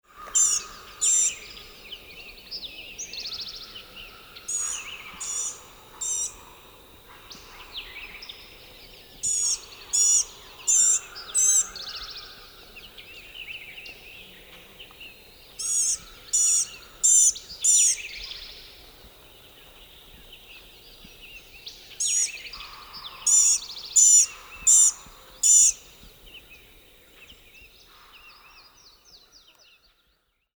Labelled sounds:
Blue-grey Gnatcatcher (Polioptila caerulea)
- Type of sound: call
- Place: Longleaf Flatwoods Reserve, Alachua County, Florida, United States
- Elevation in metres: 20
- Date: 2022-05-14 06:40